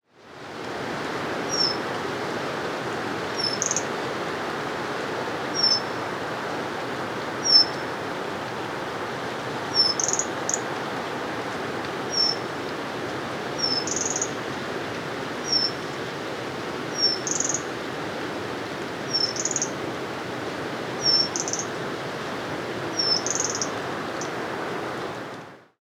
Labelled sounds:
Blue-fronted Redstart (Phoenicurus frontalis)
- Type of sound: call
- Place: near Mangengoth, Helambu region, Nepal
- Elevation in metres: 3300
- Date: 2023-03-09 10:30